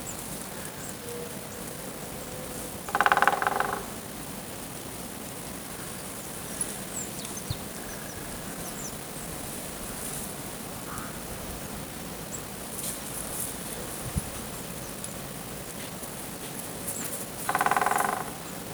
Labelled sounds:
Great Spotted Woodpecker (Dendrocopos major)
- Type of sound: drumming